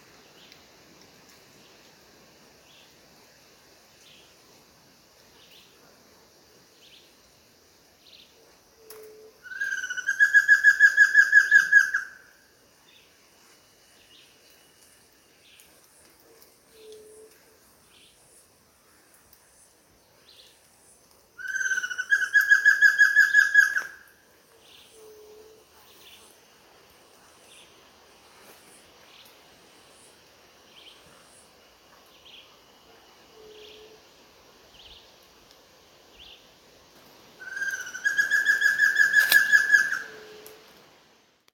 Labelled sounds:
Giant Antshrike (Batara cinerea)
- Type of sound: song